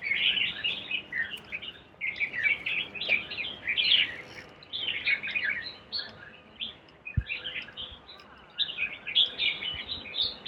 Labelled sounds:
Northern Mockingbird (Mimus polyglottos)
- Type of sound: song
- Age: adult
- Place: Pasadena, Los Angeles County, California, United States
- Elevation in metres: 280
- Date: 2020-11-08 14:00